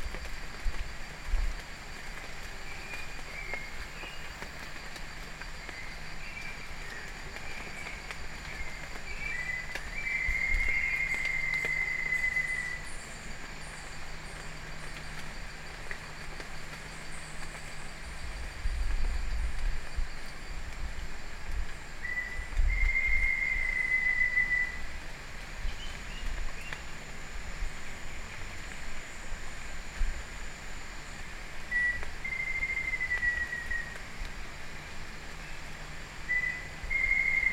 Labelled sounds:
Black-faced Antthrush (Formicarius analis)
- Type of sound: song